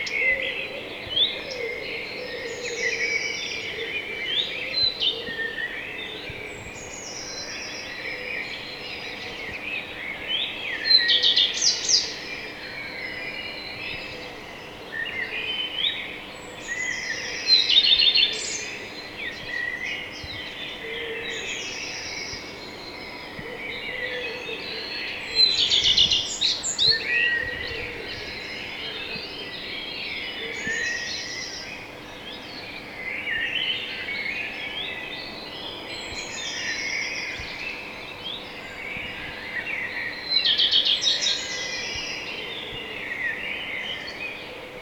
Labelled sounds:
Common Redstart (Phoenicurus phoenicurus)